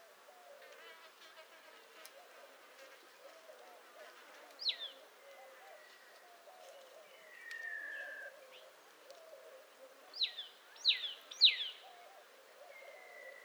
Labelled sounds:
Montezuma Quail (Cyrtonyx montezumae)
- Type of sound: duet